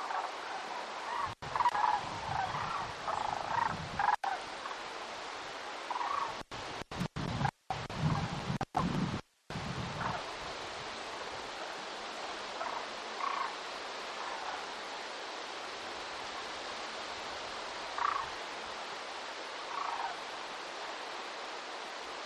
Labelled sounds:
Sandhill Crane (Antigone canadensis)
- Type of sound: call